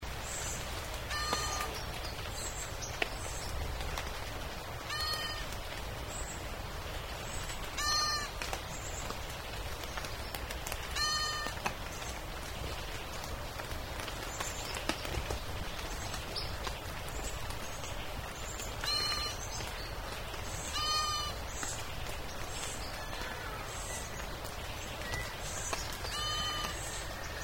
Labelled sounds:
Green-backed Camaroptera (Camaroptera brachyura)
- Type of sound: alarm call
- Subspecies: brachyura
- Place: Franklin Park, South Africa
- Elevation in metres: 900
- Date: 2011-02-22 06:00